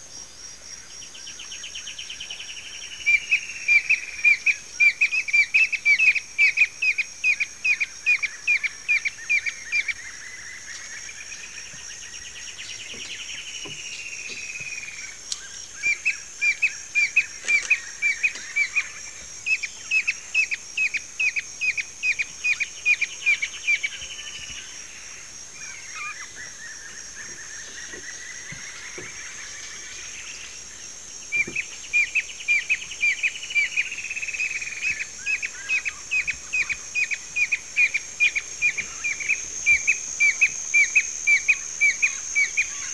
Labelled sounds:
Klages's Antwren (Myrmotherula klagesi)